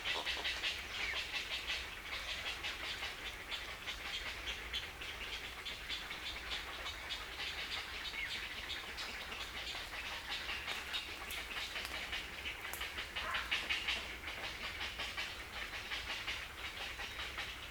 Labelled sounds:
Grey Heron (Ardea cinerea)